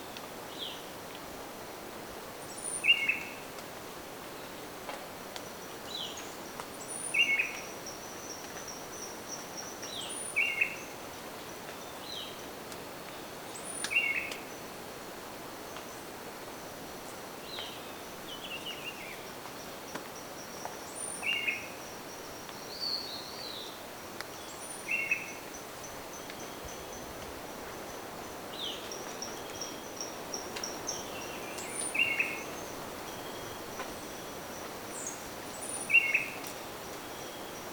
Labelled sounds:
Grey-breasted Wood Wren (Henicorhina leucophrys)
- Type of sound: call